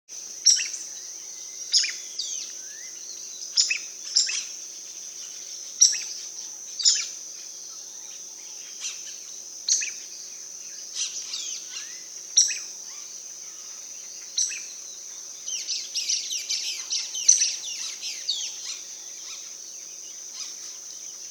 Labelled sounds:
Groove-billed Ani (Crotophaga sulcirostris)
- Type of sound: call
- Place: Col. Santa Monica, San Pedro Sula, Cortés, Honduras
- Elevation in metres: 80
- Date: 2014-08-17 06:00